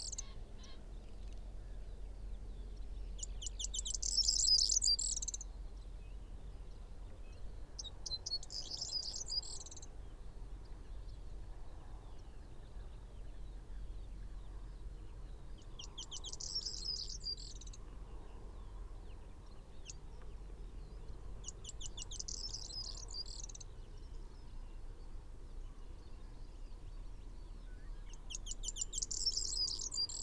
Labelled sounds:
Corn Bunting (Emberiza calandra)
- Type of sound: song